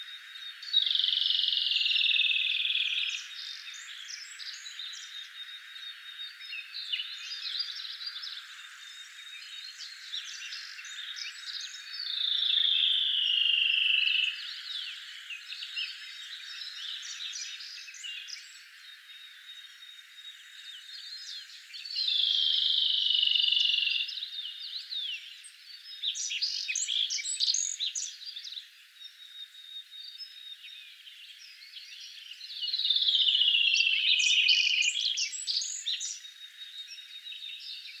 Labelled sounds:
Rufous-tailed Robin (Larvivora sibilans)
- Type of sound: song
- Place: Selengisk, 4.5km west at River bend along road M55, towards Ulan-Ude, Russian Federation
- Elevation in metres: 470
- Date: 2018-06-03 06:16